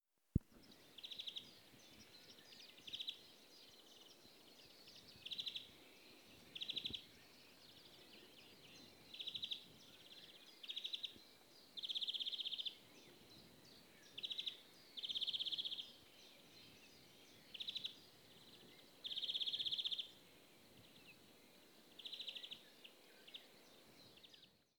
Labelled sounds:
European Greenfinch (Chloris chloris)
- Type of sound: song
- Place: Gmina Gołdap (near Czarnowo Wielkie), gołdapski, warmińsko-mazurskie, Poland
- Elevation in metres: 190
- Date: 2020-04-28 07:00